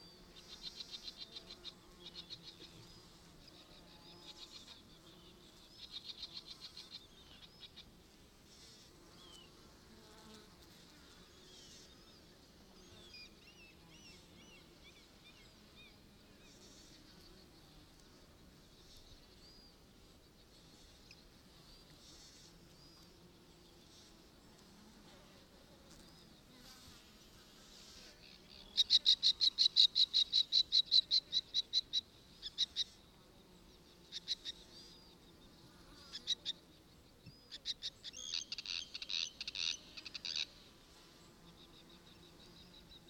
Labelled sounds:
Arctic Tern (Sterna paradisaea)